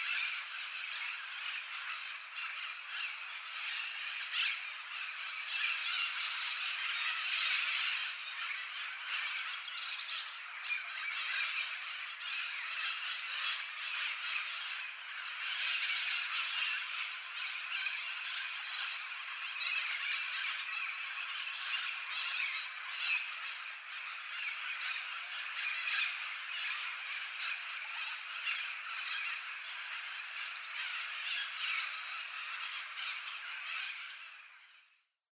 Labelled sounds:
Moss-backed Sparrow (Arremon dorbignii)
- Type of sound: song